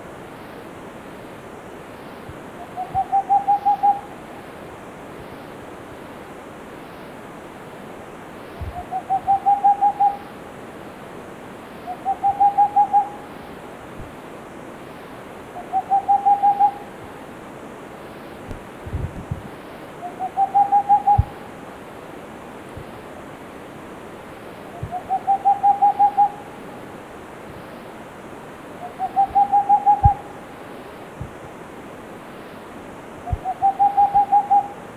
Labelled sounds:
Boreal Owl (Aegolius funereus)
- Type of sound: song